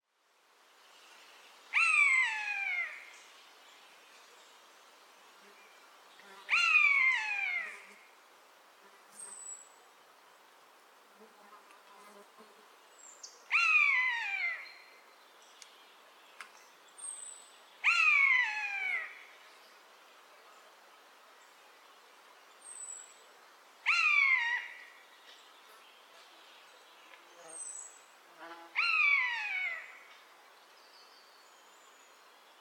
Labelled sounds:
Common Buzzard (Buteo buteo)
- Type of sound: alarm call
- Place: Rezerwat przyrody Dalkowskie Jary (near Dalków), Powiat polkowicki, Dolnośląskie, Poland
- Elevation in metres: 200
- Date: 2023-06-25 14:15